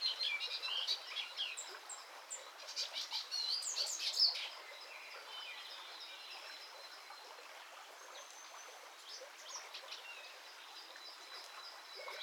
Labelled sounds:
Icterine Warbler (Hippolais icterina)
- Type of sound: song